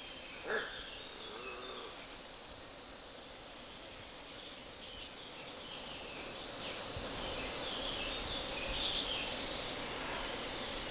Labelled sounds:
Palm-nut Vulture (Gypohierax angolensis)
- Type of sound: call